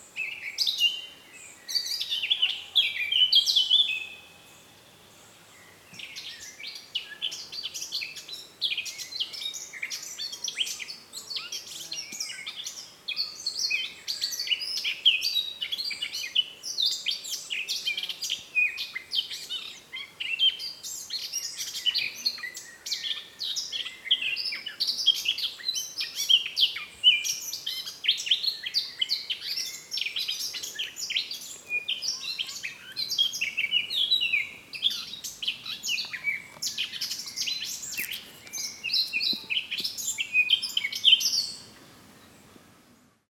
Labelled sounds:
Eurasian Blackcap (Sylvia atricapilla)
- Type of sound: song